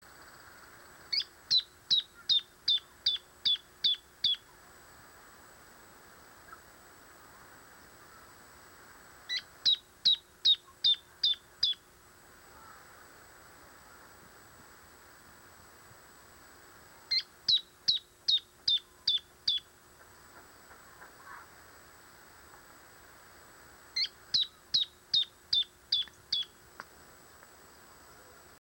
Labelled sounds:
Freckle-breasted Thornbird (Phacellodomus striaticollis)
- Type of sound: song
- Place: RPPN Pontal da Barra - Pelotas, Rio Grande do Sul, Brazil
- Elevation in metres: 0
- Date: 2008-07-20 08:45